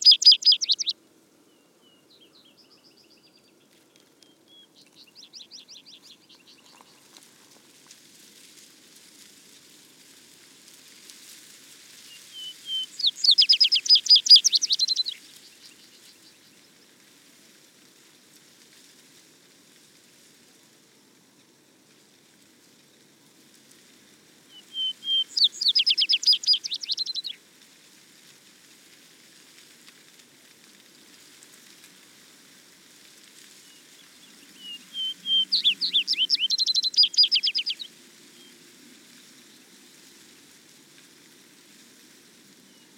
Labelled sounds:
Vesper Sparrow (Pooecetes gramineus)
- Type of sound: song